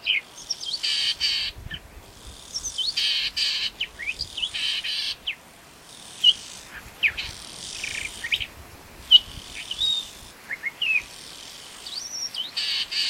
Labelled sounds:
Southern Fiscal (Lanius collaris)